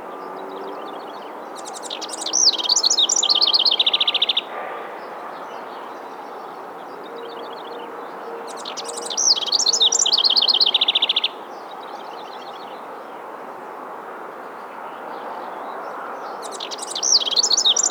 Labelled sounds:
House Wren (Troglodytes aedon)
- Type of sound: song